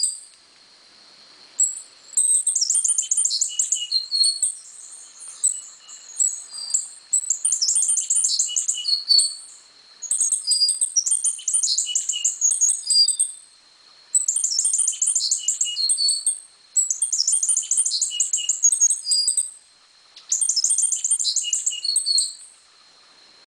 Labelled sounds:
White-striped Warbler (Myiothlypis leucophrys)